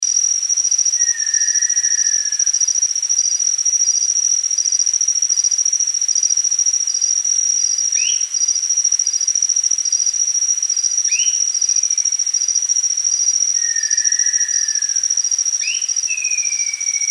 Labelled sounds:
Little Tinamou (Crypturellus soui)
- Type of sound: song
- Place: Altos, Piaui, Brazil
- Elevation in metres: 220
- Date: 1998-03-08 07:38